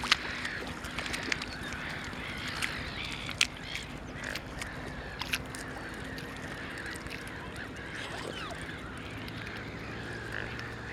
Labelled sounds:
Mute Swan (Cygnus olor)
- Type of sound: call